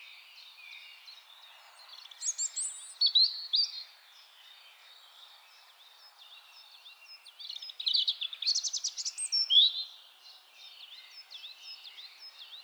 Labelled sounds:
European Robin (Erithacus rubecula)
- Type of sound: song